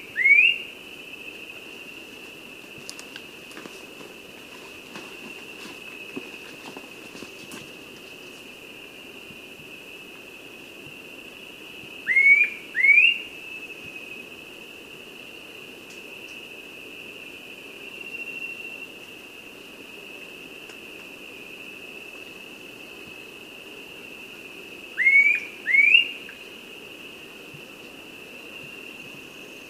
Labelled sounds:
Santa Marta Antpitta (Grallaria bangsi)
- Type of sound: song